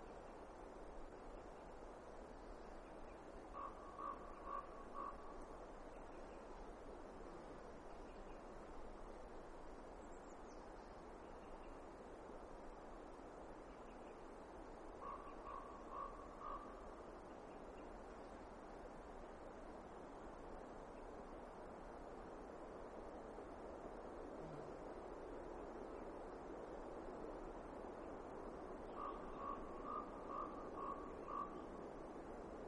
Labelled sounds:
Northern Raven (Corvus corax)
- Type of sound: call